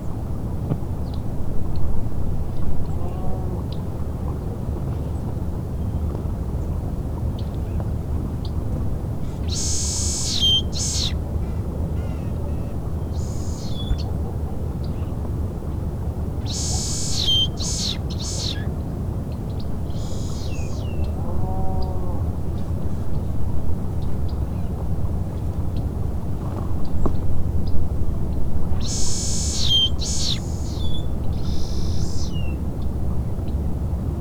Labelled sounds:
Mourning Sierra Finch (Rhopospina fruticeti)
- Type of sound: song